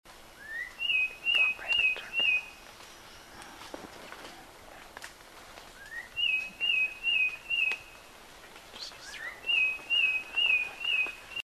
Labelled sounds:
Mountain Mouse-warbler (Origma robusta)
- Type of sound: song
- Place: 'Ambua Lodge', Southern Highlands, Papua New Guinea
- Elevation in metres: 2200
- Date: 2008-07-27 09:00